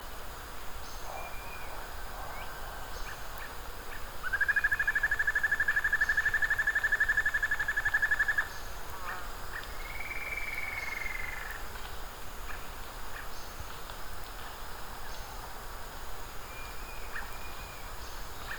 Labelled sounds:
White-necked Puffbird (Notharchus hyperrhynchus)